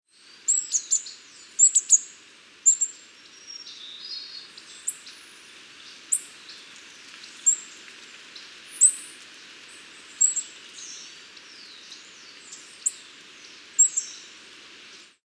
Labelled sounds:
Sooty-capped Bush Tanager (Chlorospingus pileatus)
- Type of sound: call
- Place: Mirador de Quetzales, km70 Cerro de la Muerte, San José, Costa Rica
- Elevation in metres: 2750
- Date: 2010-03-18 07:50